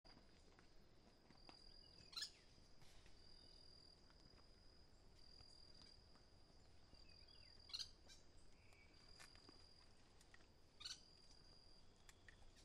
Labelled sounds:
Striped Treehunter (Thripadectes holostictus)
- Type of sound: call
- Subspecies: moderatus
- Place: Sacramento, on road La Paz - Coroico (La Paz), Bolivia
- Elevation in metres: 2200
- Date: 2016-09-16 16:30